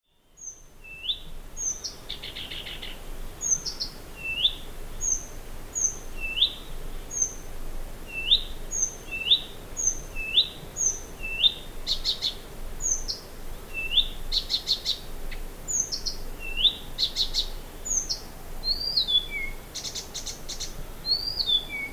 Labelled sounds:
Blyth's Reed Warbler (Acrocephalus dumetorum)
- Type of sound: song
- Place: Eksjö, Jonkoping County, Sweden
- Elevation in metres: 200
- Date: 2014-06-09 01:30